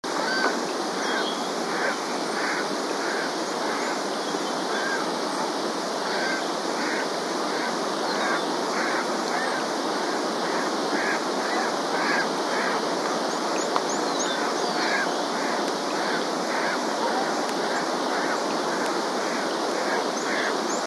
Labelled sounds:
Mountain Caracara (Phalcoboenus megalopterus)
- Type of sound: flight call
- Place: Cochabamba: between Cerro Pucar Pata and Cerro Khora Pampa, Ayopaya range, Bolivia
- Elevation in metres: 3400
- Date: 1997-10-20 17:15
- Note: Two adults. Ref: NK CLXVIA 271-281